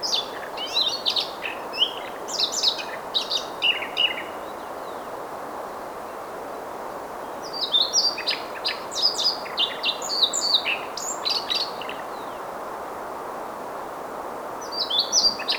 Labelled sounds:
Siberian Rubythroat (Calliope calliope)
- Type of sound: song